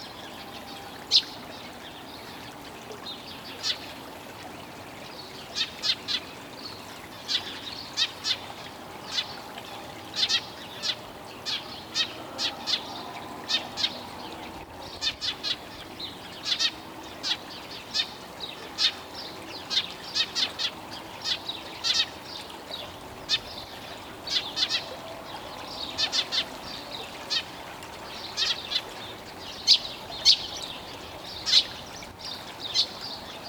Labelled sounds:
Eurasian Tree Sparrow (Passer montanus)